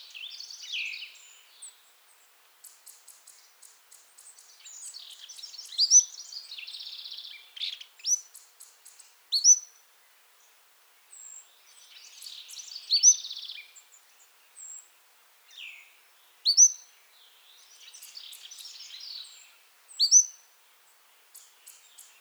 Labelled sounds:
Cordilleran Flycatcher (Empidonax occidentalis)